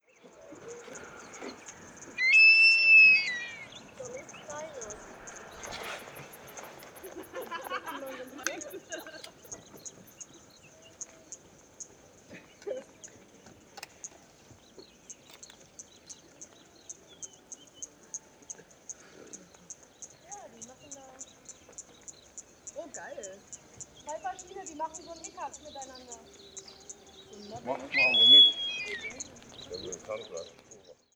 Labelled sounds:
Martial Eagle (Polemaetus bellicosus)
- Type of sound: flight call
- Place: Emangusi (near Makhaya), North Uthungulu, KwaZulu-Natal, South Africa
- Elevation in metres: 80
- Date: 2017-03-12 10:55
- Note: Two birds wheeling above the road. Calls at 0:02 and 0:27. Location unknown. Somewhere between Kosi Bay and the border control Lavumisa of Swasiland. Might be at this point of the road